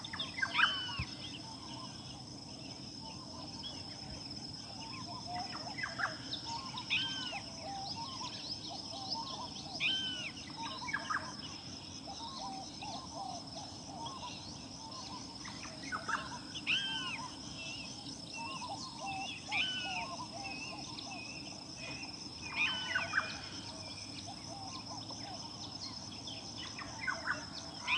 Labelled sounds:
White-browed Crake (Poliolimnas cinereus)
- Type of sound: call
- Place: Muirhead, City of Darwin, Northern Territory, Australia
- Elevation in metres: 20
- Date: 2022-01-02 07:57